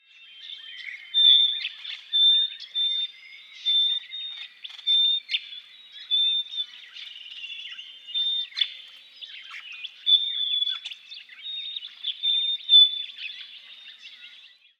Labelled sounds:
Black Honeyeater (Sugomel niger)
- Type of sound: call
- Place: Irymple, New South Wales, Australia
- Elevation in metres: 190
- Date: 2013-09-11 08:30